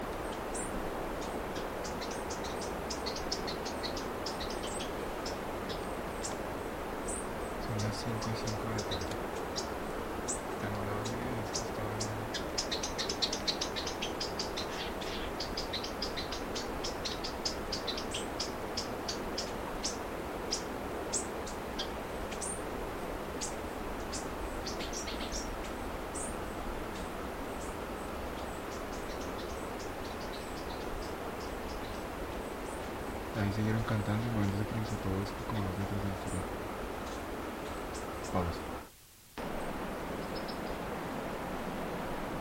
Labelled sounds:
Scarlet-bellied Mountain Tanager (Anisognathus igniventris)
- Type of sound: song
- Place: PNN Chingaza, Sector monteredonde, Colombia
- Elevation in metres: 2800
- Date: 2005-06-19 17:15